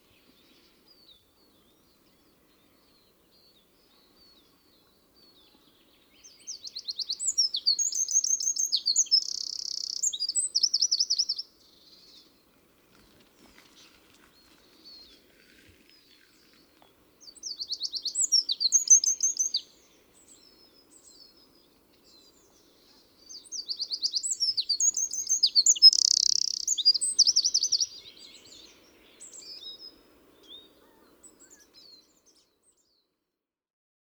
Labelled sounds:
Eurasian Wren (Troglodytes troglodytes)
- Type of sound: song